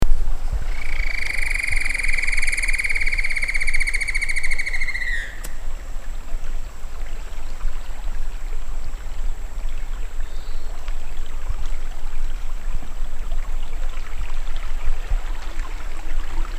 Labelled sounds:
Cinnamon-throated Woodcreeper (Dendrexetastes rufigula)
- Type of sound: song
- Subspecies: moniliger
- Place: Rio Juinão, Fontanilhas, Juína, Mato Grosso, Brazil
- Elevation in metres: 260
- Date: 2012-01-16 14:30